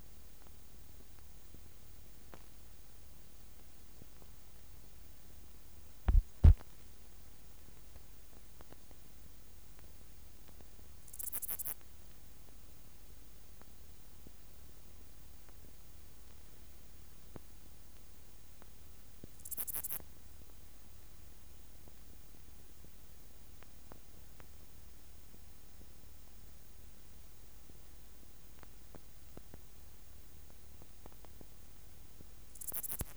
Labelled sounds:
Zapatero's Saddle Bush-cricket (Albarracinia zapaterii)
- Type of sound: calling song
- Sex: male
- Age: adult
- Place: Teruel, Sierra de Penaroya, Spain
- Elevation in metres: 1900
- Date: 1980-10-01
- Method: studio recording
- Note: Filename: edza8003_125.wav; light: position-detection lamp; tape no.: R80-6; oder CH2033, CH2038,CH2039